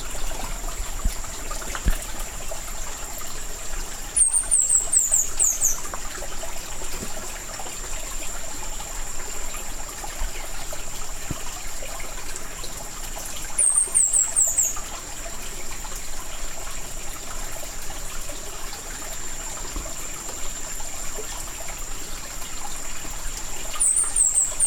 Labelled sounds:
Band-tailed Barbthroat (Threnetes ruckeri)
- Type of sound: song